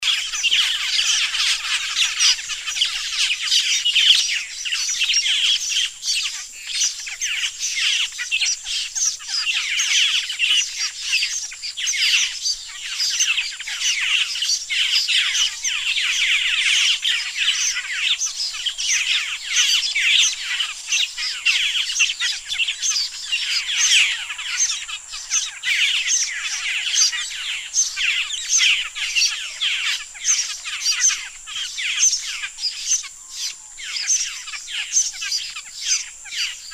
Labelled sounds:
Metallic Starling (Aplonis metallica)
- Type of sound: call
- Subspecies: metallica
- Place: Nimbokrang, Papua, New Guinea, Indonesia
- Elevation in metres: 150
- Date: 2009-07-08 07:40
- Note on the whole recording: from a large colony